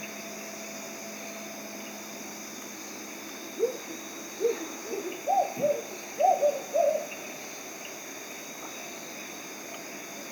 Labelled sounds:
African Wood Owl (Strix woodfordii)
- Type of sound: duet, song
- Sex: female, male
- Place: Family Cottage, Bagamoyo, Pwani Region, Tanzania
- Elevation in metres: 10
- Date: 2018-12-13 22:00
- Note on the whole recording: Zoom H6, EM-172 stereo, Overnight recording at Family Cottage close to the beach in Bagamoyo